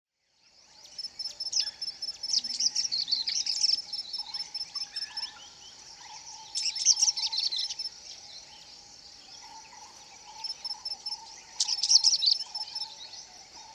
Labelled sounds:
Purple Sunbird (Cinnyris asiaticus)
- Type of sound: song
- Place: Bardiya National Park, Bardiya, Lumbini Province, Nepal
- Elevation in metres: 170
- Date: 2023-02-26 10:00